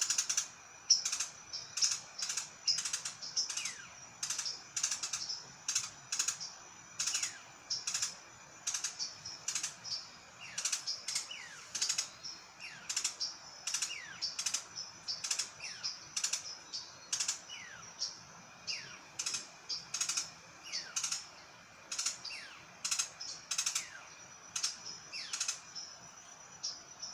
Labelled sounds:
Rufous-and-white Wren (Thryophilus rufalbus)
- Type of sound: call